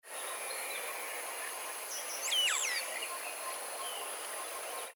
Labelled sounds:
Black Saw-wing (Psalidoprocne pristoptera)
- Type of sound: flight call
- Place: Ruhija, Bwindi Impenetrable Forest, Kisoro, Western Region, Uganda
- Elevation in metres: 2400
- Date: 2015-02-26 15:12